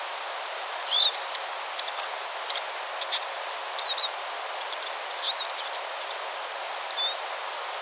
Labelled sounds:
Eurasian Siskin (Spinus spinus)
- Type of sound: call
- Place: Baikal Ringing Station, Tankhoy, Irkutsk, Russian Federation
- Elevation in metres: 440
- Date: 2018-06-04 09:55